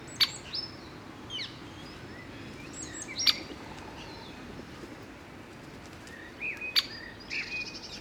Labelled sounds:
Great Spotted Woodpecker (Dendrocopos major)
- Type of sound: call
- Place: Marly-le-Roi, Yvelines, Île-de-France, France
- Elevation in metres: 130
- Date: 2018-03-17 09:00